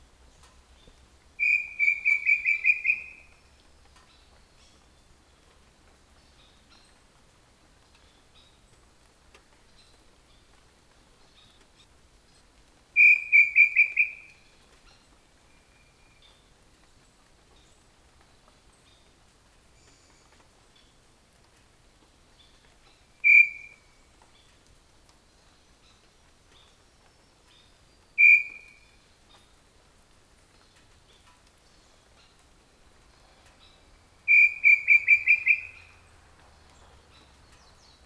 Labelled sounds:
Brown Tinamou (Crypturellus obsoletus)
- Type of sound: song